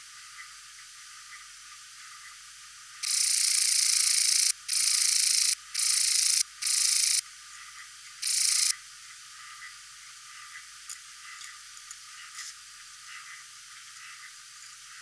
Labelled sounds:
Gavrogo Bush-cricket (Rhacocleis crypta)
- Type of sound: calling song